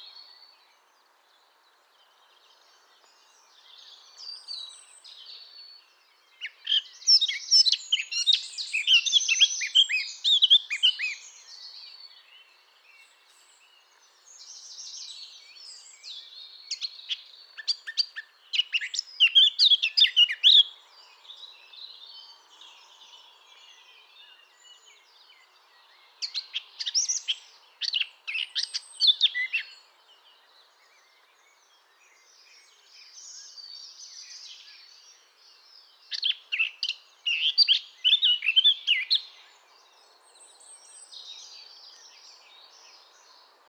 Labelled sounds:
Eurasian Blackcap (Sylvia atricapilla)
- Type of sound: song